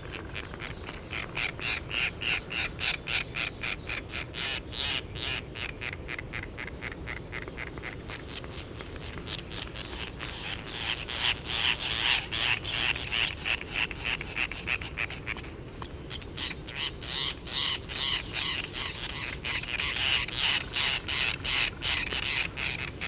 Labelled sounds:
White Tern (Gygis alba)
- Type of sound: call